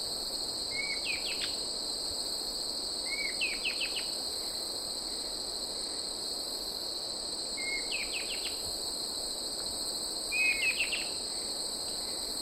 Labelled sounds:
Imeri Warbling Antbird (Hypocnemis flavescens)